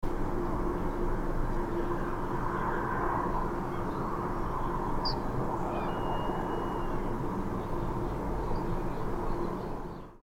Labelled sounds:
Yellowhammer (Emberiza citrinella)
- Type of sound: nocturnal flight call
- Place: Pihlajamäki, Helsinki, Uusimaa, Finland
- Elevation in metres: 40
- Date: 2022-05-14 02:52